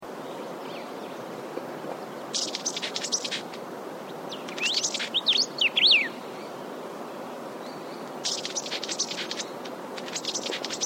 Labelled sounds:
Red-tailed Comet (Sappho sparganurus)
- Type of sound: song
- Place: Titi Amaya, near Inquisivi, La Paz, Bolivia
- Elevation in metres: 3250
- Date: 1993-11-19 6:30
- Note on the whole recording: Male, with tail not full length